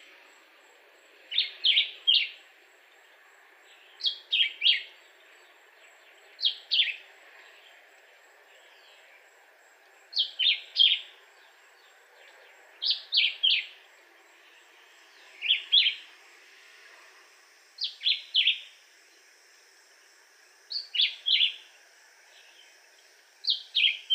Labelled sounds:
Black-whiskered Vireo (Vireo altiloquus)
- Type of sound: song